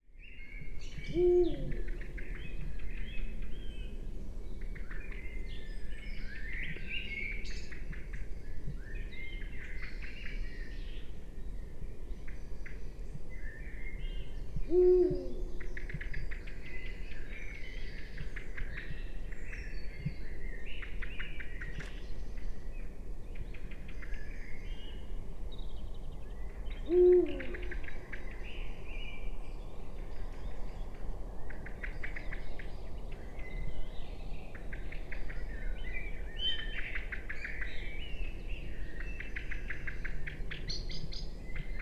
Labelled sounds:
Eurasian Eagle-Owl (Bubo bubo)
- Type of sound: song
- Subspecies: bubo
- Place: Deister, Niedersachsen, Germany
- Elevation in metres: 170
- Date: 2021-04-25 20:45